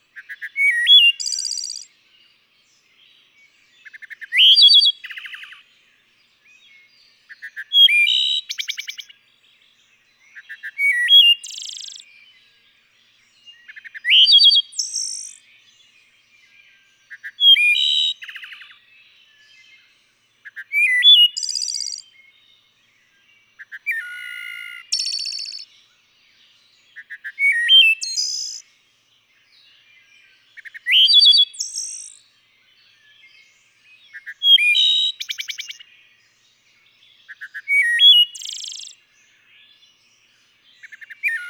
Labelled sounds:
Wood Thrush (Hylocichla mustelina)
- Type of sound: dawn song